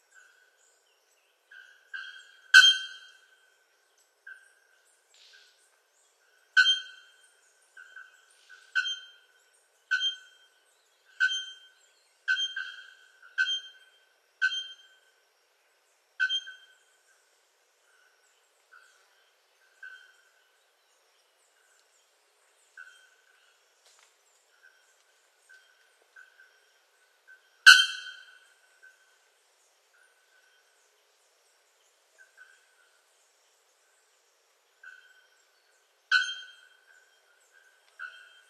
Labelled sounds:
Bare-throated Bellbird (Procnias nudicollis)
- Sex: male
- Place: 6km north of Perequê, RJ, Brazil
- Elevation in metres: 20
- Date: 2016-08-31 10:00
- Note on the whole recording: adult bird